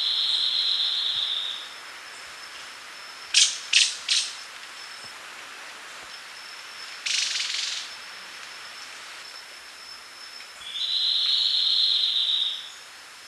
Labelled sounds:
Scalloped Antbird (Myrmoderus ruficauda)